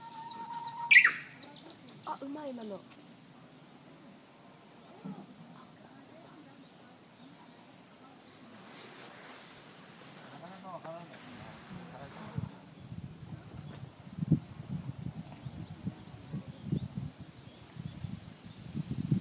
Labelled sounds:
Japanese Bush Warbler (Horornis diphone)
- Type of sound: song